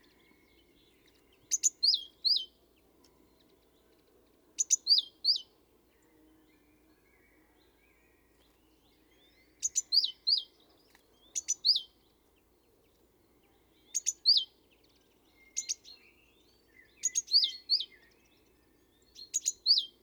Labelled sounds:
Great Tit (Parus major)